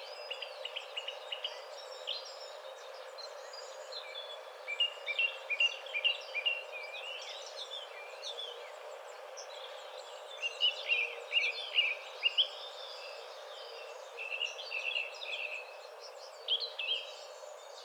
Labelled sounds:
Song Thrush (Turdus philomelos)